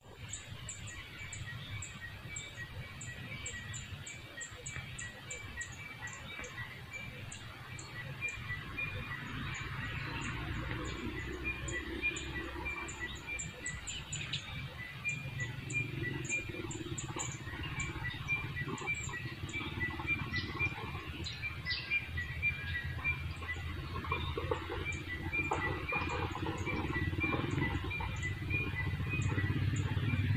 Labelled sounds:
Abyssinian Crimsonwing (Cryptospiza salvadorii)
- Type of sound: call
- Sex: female, male
- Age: adult
- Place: Loitokitok forest near the outward bound school, Kenya
- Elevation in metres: 1800
- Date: 2021-05-27 16:27
- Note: in riverine thickets